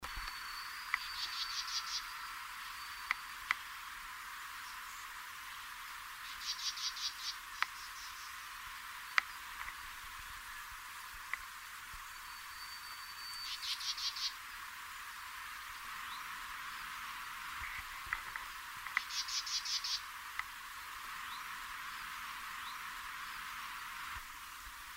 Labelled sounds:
Great Tit (Parus major)
- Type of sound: call
- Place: Parque da paz (near Almada), Almada, Setúbal, Portugal
- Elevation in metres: 10
- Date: 2015-10-01 11:00